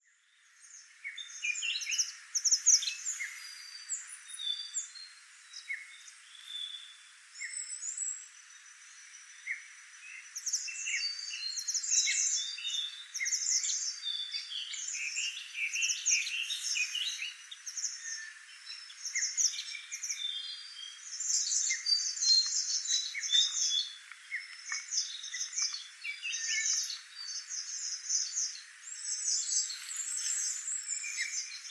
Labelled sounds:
Grey-chinned Minivet (Pericrocotus solaris)
- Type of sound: song
- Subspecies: montanus
- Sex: male
- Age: adult
- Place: Gohtong Jaya, Pahang, Malaysia
- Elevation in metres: 950
- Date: 2023-11-09 09:30
- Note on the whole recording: bird wave